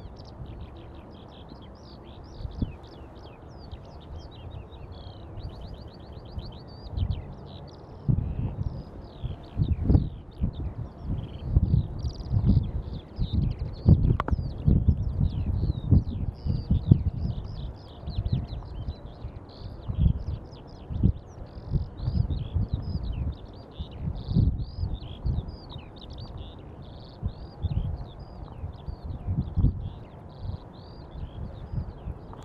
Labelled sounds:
Eurasian Skylark (Alauda arvensis)
- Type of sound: song